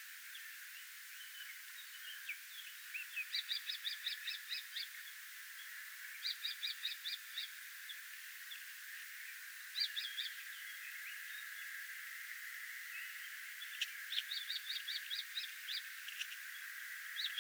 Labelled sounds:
Common Kestrel (Falco tinnunculus)
- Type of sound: flight call